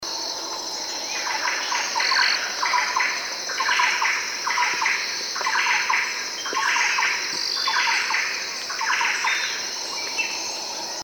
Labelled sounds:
Thrush-like Wren (Campylorhynchus turdinus)
- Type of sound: duet, song
- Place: Serra dos Carajás. Grota Funda road, Brazil
- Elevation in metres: 240
- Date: 2005-10-28 07:01